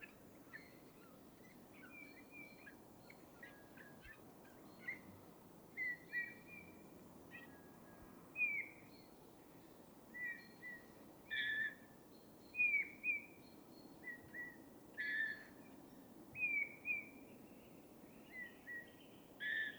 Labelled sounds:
Eurasian Bullfinch (Pyrrhula pyrrhula)
- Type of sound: song